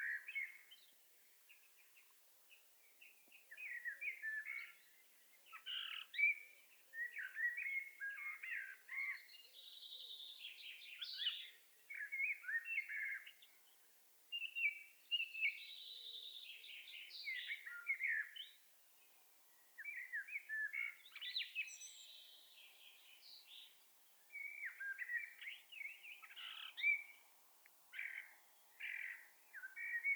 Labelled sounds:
Common Blackbird (Turdus merula)
- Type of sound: song